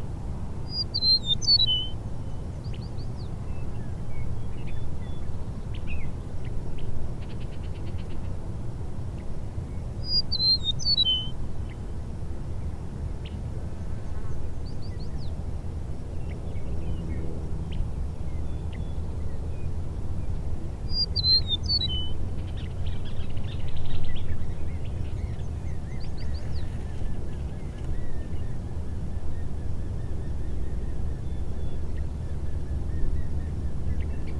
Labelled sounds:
Eastern Meadowlark (Sturnella magna)
- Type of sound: song